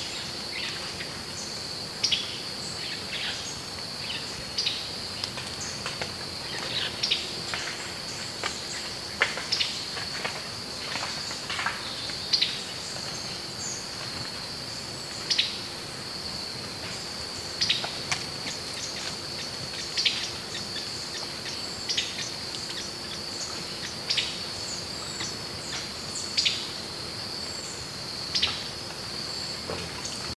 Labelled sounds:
Summer Tanager (Piranga rubra)
- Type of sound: call